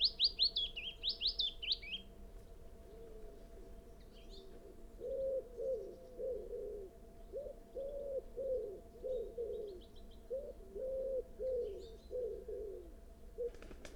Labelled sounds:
Willow Warbler (Phylloscopus trochilus)
- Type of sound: song